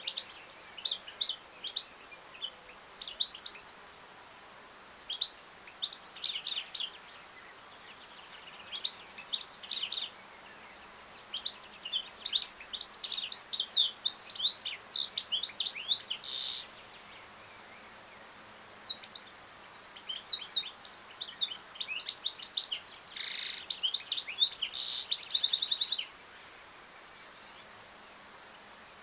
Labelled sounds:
European Goldfinch (Carduelis carduelis)